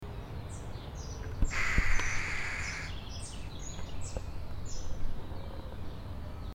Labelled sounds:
Harris's Hawk (Parabuteo unicinctus)
- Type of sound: alarm call
- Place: Barrio Los Cardos, Exaltacion de La Cruz, Prov. Buenos Aires, Argentina
- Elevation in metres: 24
- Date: 2010-10-16 06:23